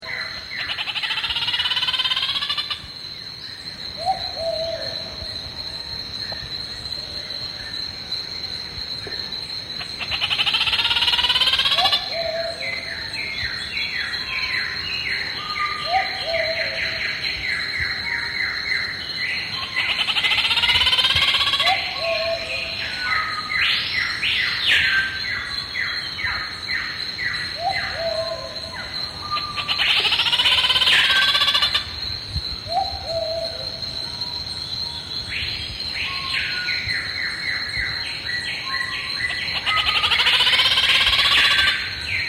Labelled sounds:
Bolivian Recurvebill (Syndactyla striata)
- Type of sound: song
- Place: Serranía Cuchilla, Pilón Lajas Biosphere Reserve, Beni, Bolivia
- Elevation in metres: 500
- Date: 1998-10-16 6:36
- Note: After playback. At 700 m. LNS# 101779